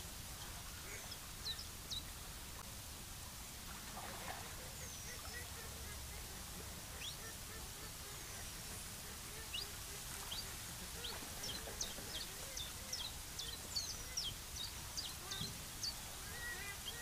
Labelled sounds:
Common Chiffchaff (Phylloscopus collybita)